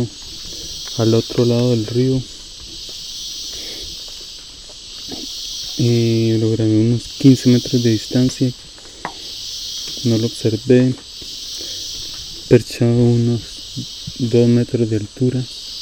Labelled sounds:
Long-billed Hermit (Phaethornis longirostris)
- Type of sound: song